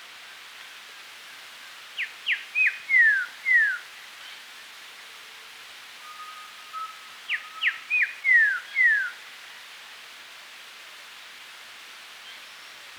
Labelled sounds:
Blue-grey Saltator (Saltator coerulescens)